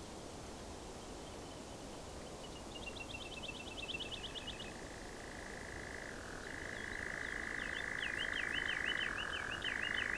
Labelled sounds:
European Nightjar (Caprimulgus europaeus)
- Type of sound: song